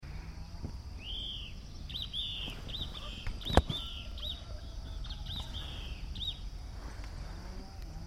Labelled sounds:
Yellow-bellied Elaenia (Elaenia flavogaster)
- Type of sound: song
- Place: Nazaré Paulista, São Paulo, Brazil
- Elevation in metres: 1000
- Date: 2014-09-17 09:30